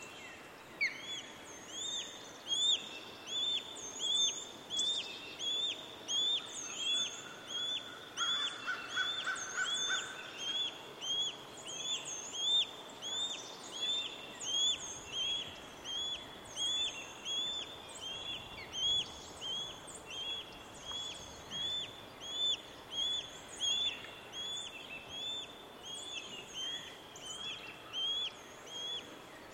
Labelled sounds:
Western Osprey (Pandion haliaetus)
- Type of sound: call
- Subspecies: carolinensis
- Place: Skidaway Island, Chatham County, GA USA, United States
- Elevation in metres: 6
- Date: 2014-03-01 18:30
- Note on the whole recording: Two Ospreys, one high in the air the other at a nest. The nest was next to a lagoon in a residential neighborhood